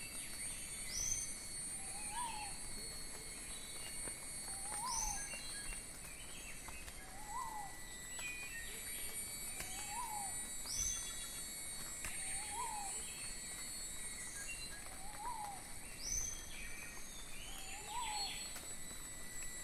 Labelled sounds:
Tuxtla Quail-Dove (Zentrygon carrikeri)
- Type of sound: song